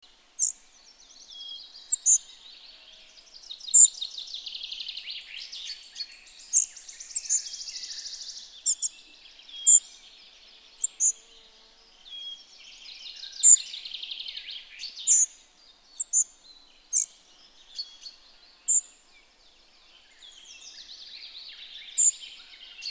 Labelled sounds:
Spotted Flycatcher (Muscicapa striata)
- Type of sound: call, song
- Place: Paistjärvi, Heinola, Finland
- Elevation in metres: 130
- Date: 1988-05-27